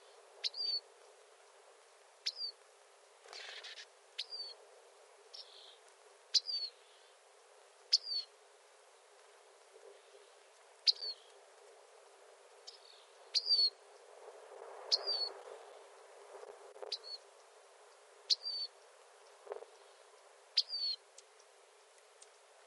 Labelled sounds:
Rock Wren (Salpinctes obsoletus)
- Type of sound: call